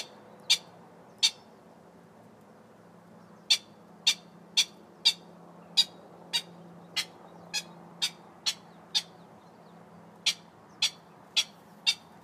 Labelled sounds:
Ridgway's Rail (Rallus obsoletus)
- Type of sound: call